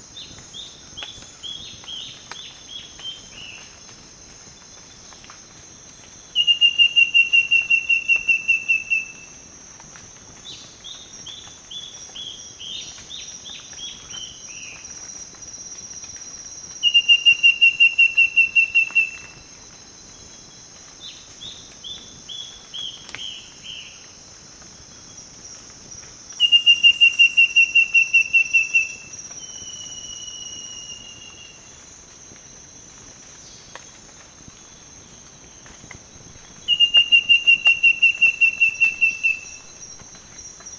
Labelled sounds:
Allpahuayo Antbird (Percnostola arenarum)
- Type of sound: song